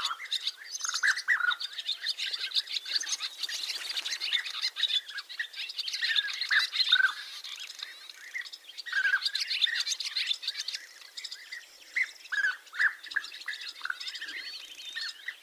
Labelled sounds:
European Bee-eater (Merops apiaster)